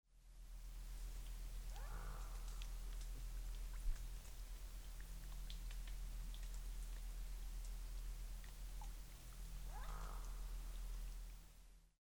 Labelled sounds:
Mute Swan (Cygnus olor)
- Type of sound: call
- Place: Akcja Siemianowka Bird Ringing Station (near Siemianowka), Podlaskie Voivodeship, Poland
- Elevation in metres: 150
- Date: 2021-08-31 23:00